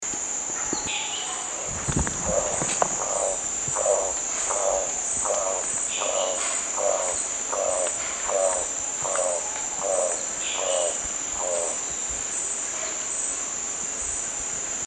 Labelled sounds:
Gould's Toucanet (Selenidera gouldii)
- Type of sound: song
- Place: Novo Progresso, State of Pará, Brazil
- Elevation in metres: 260
- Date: 2019-06-18 07:30